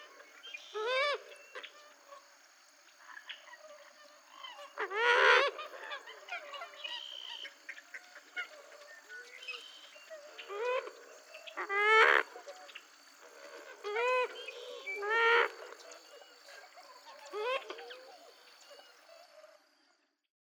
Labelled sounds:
American Coot (Fulica americana)
- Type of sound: call